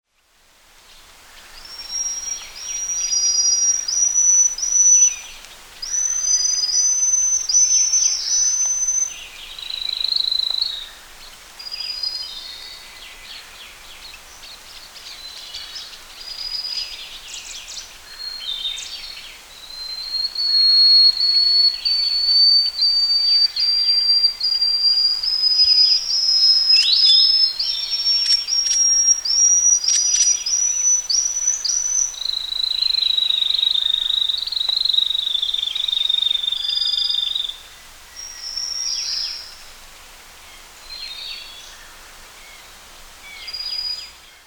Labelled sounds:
Yellow-bellied Bush Warbler (Horornis acanthizoides)
- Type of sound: song
- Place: Wushe, Taiwan
- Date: 2008-03-15